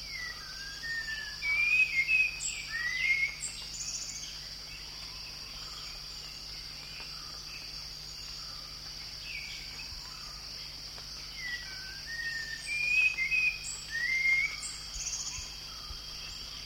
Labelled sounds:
Spot-winged Thrush (Geokichla spiloptera)
- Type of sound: song